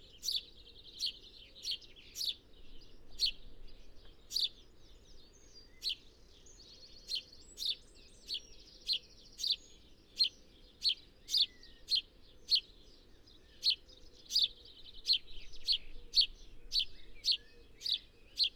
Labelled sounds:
House Sparrow (Passer domesticus)
- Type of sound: song